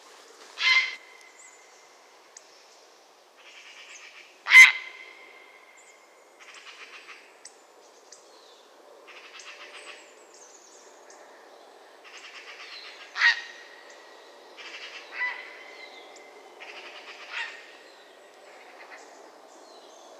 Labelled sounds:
Grey Heron (Ardea cinerea)
- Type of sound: flight call
- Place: Dampierre-en-Yvelines, Yvelines, Île-de-France, France
- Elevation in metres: 100
- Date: 2020-01-25 09:00